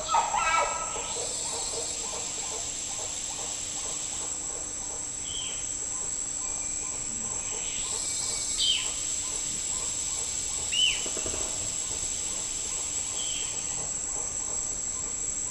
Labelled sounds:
Spix's Guan (Penelope jacquacu)